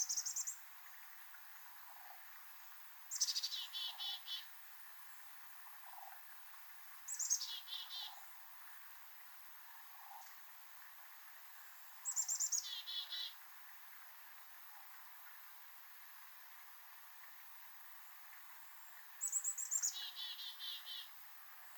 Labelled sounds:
Black-capped Chickadee (Poecile atricapillus)